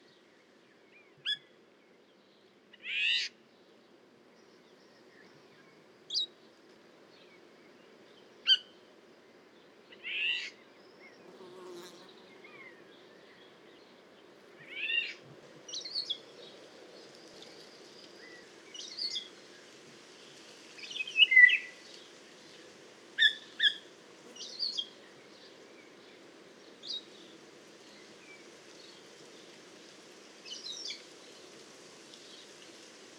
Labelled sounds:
Eurasian Golden Oriole (Oriolus oriolus)
- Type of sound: call, song
- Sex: female, male
- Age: adult
- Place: near Mussy-la-Fosse, Côte-d'Or, Bourgogne-Franche-Comté, France
- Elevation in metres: 260
- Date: 2020-05-13 07:00